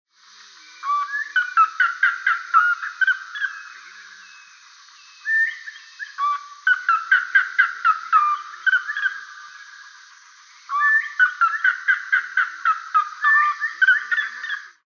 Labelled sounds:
Black-legged Seriema (Chunga burmeisteri)
- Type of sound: song
- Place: 20 km west of Taco Pozo, Salta, Argentina
- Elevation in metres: 20
- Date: 2013-10-23 18:00